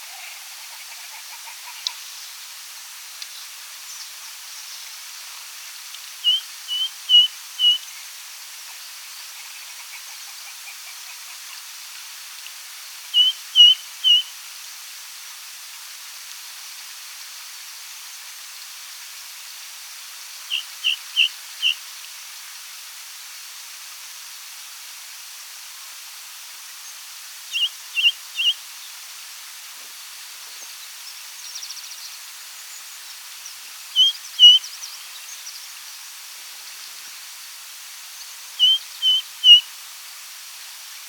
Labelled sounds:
Ring Ouzel (Turdus torquatus)
- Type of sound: song